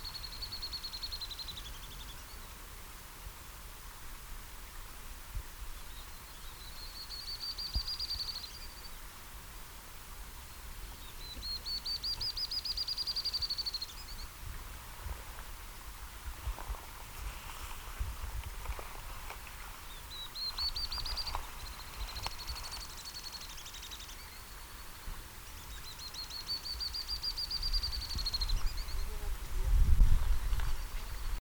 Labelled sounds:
Itatiaia Spinetail (Asthenes moreirae)
- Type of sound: song